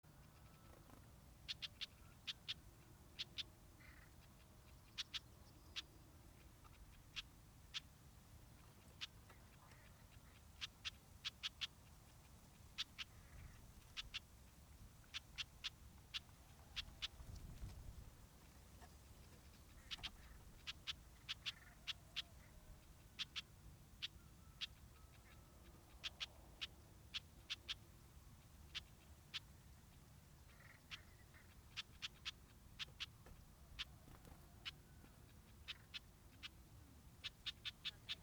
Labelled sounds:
Booted Warbler (Iduna caligata)
- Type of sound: alarm call
- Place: Cheboksarskiy Rayon, Chuvashia, Russian Federation
- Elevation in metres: 130
- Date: 2020-07-04 08:00